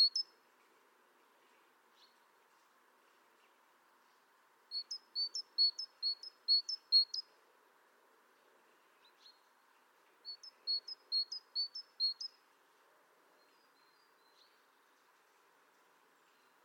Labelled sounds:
Great Tit (Parus major)